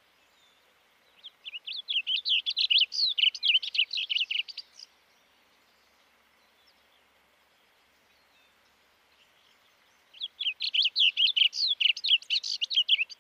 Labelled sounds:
Blue Grosbeak (Passerina caerulea)